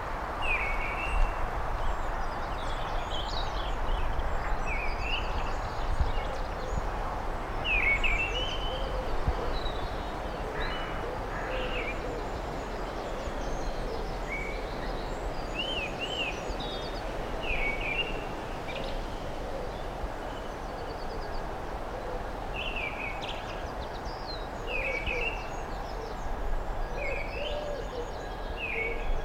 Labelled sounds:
Mistle Thrush (Turdus viscivorus)
- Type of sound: song